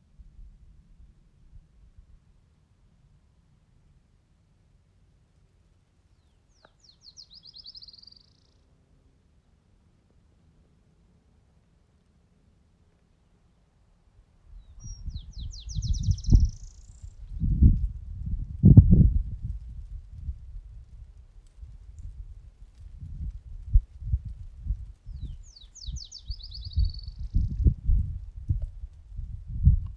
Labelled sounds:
Black-chinned Sparrow (Spizella atrogularis)
- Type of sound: song